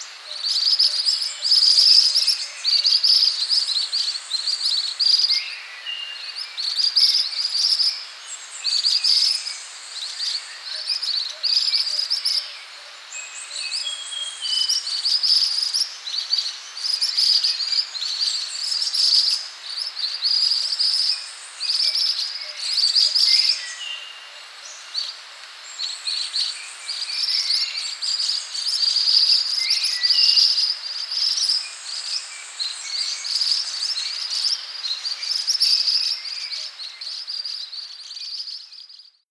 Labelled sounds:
Ashy Minivet (Pericrocotus divaricatus)
- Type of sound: call